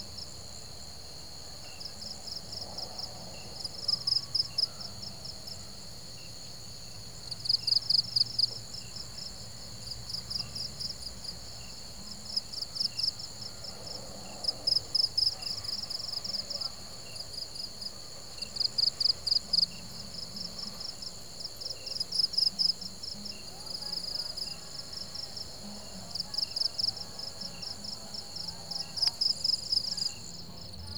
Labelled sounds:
Loxoblemmus arietulus
- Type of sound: calling song